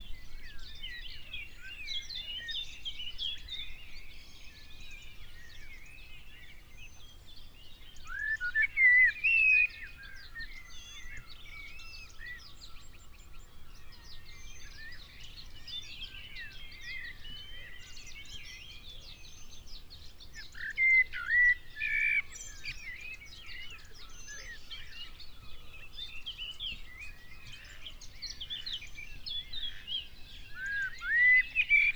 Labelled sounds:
Common Blackbird (Turdus merula)
- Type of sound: call, song
- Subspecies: azorensis
- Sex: male
- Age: adult
- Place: Paul da Pedreira do Cabo Da Praia, Praia da Vitória, Azores, Portugal
- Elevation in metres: 0
- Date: 2023-06-19 16:37